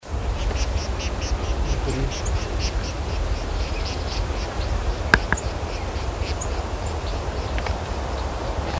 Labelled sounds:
Chestnut-collared Swift (Streptoprocne rutila)
- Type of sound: call
- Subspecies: brunnitorques
- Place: Magdalena: San Lorenzo ridge, Sierra Nevada de Santa Marta, Colombia
- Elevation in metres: 2550
- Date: 2007-02-03 10:00
- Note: Humid forest. Krabbe (2008) cut 1. Tape reference: A 424-426